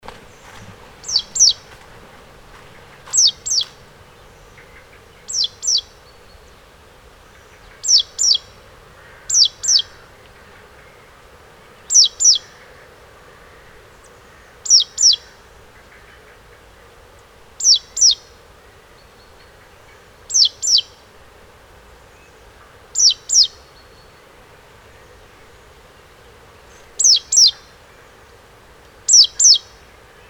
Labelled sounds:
Great Tit (Parus major)
- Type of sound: imitation, song
- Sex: male
- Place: Łomianki (near Łomianki Dolne), Warsaw West County, Masovian Voivodeship, Poland
- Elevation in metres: 80
- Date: 2013-04-11 15:40
- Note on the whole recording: Hostile song with mimicry of alarm call of this bird Marsh Tit: XC129207 same as XC129213